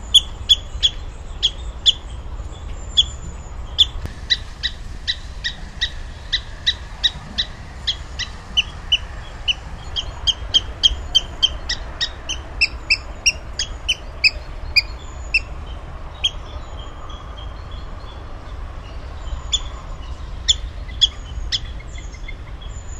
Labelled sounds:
Water Rail (Rallus aquaticus)
- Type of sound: song